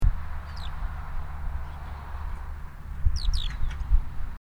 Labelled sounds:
Eurasian Skylark (Alauda arvensis)
- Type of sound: flight call
- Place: Road End (near Virkie), Shetland Islands, Scotland, United Kingdom
- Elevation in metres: 30
- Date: 2022-09-10 09:30